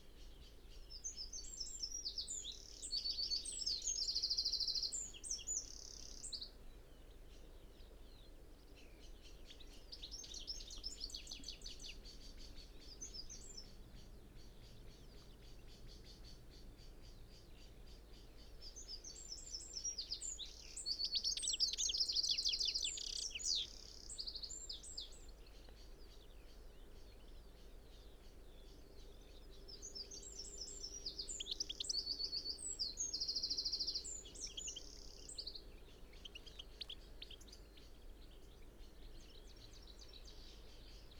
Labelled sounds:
European Goldfinch (Carduelis carduelis)
- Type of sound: song